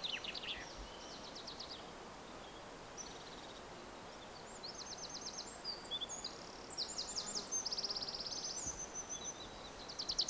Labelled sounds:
Tree Pipit (Anthus trivialis)
- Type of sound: song